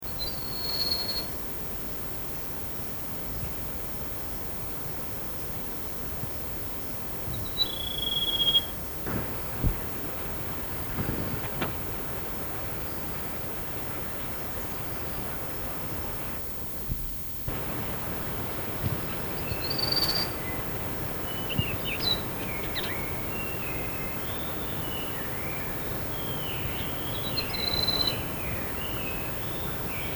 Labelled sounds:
Mountain Tailorbird (Phyllergates cucullatus)
- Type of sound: song
- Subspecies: cucullatus
- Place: Gunung Gede National Park, Java, Indonesia
- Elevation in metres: 1600